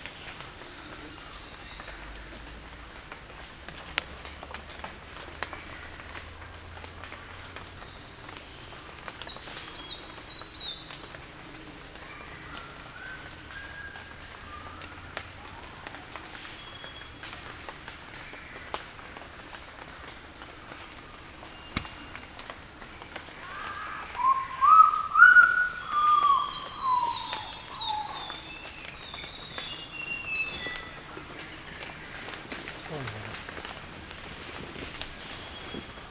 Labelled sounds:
Pale-billed Sicklebill (Drepanornis bruijnii)
- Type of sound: song